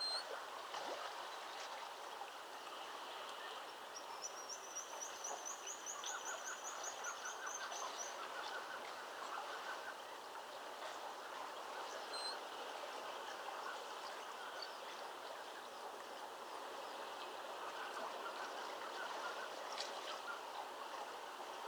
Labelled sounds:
Black Guillemot (Cepphus grylle)